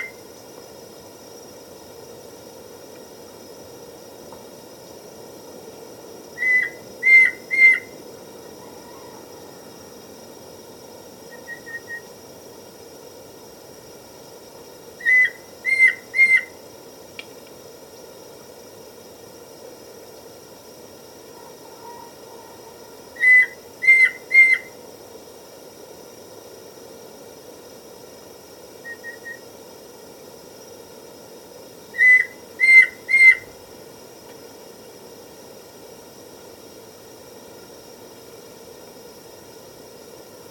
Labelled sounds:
White-bellied Antpitta (Grallaria hypoleuca)